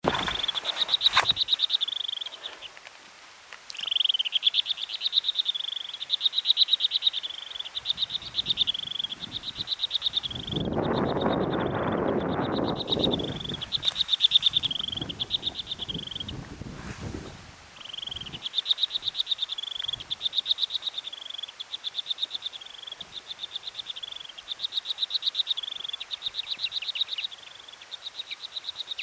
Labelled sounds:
Rufous-banded Miner (Geositta rufipennis)
- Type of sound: song
- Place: Lago Buenos Aires, Santa Cruz, Argentina
- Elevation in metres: 1400
- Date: 2018-03-01 17:00
- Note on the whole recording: Part of a small flock of miners, about 60ft away in Patagonian steppe near edge of plateau